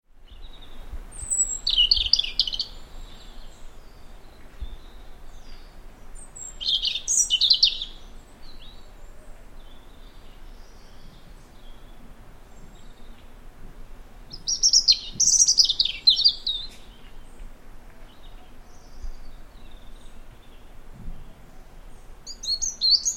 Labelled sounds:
European Robin (Erithacus rubecula)
- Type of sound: song
- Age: adult
- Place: Sisalde, Ames, A Coruña, Galicia, Spain
- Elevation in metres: 30
- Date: 2021-09-19 10:00
- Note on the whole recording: Relaxed song in a september morning